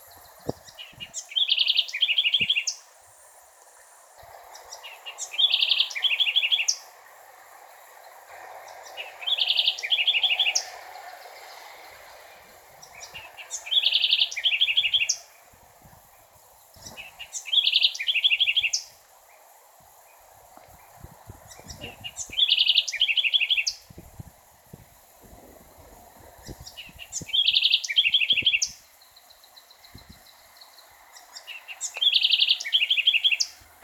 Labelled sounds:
House Wren (Troglodytes aedon)
- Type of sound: song